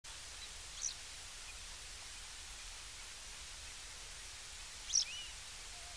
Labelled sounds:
Western Yellow Wagtail (Motacilla flava)
- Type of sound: flight call
- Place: salinas de bonanza, sanlúcar de barrameda, cádiz, andalucía, Spain
- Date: 2016-08-07
- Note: Grabado cerca de unos cristalizadores de salinas mediante audiotrampeo. Cerca hay arenales y praderas de almajo